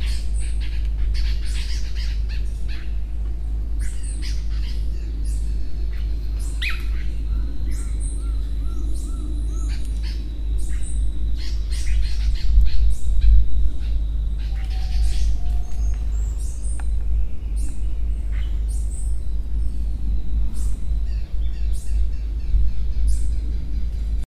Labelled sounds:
Grey-hooded Flycatcher (Mionectes rufiventris)
- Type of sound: display